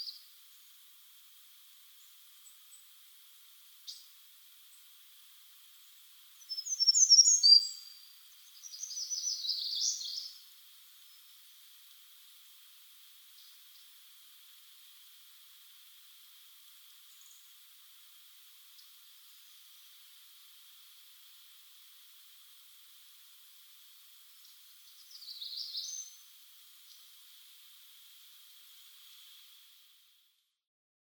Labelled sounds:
Hermit Warbler (Setophaga occidentalis)